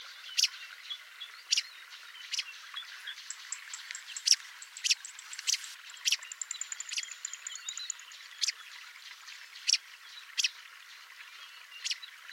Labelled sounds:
African Pipit (Anthus cinnamomeus)
- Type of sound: call
- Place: Igumbilo Ranch, Makete, Njombe, Mbeya Region, Tanzania
- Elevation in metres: 2600
- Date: 2018-12-26 06:30
- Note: H5 Telinga MK2 grassland area